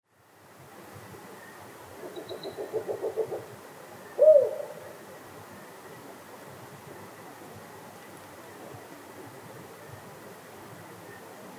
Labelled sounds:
Rufous-banded Owl (Strix albitarsis)
- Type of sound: song
- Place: Reserva Rio Blanco, Aguas de Manizales, Manizales, Colombia
- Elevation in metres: 2200
- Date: 2017-02-02 05:03
- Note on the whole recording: Habitat: garden, secondary forest